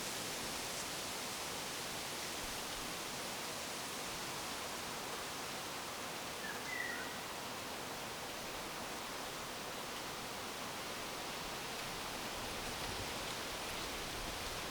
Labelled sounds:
Eurasian Golden Oriole (Oriolus oriolus)
- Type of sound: song
- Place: Conceição de Tavira, Tavira, Faro, Portugal
- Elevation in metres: 40
- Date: 2019-05-10 17:08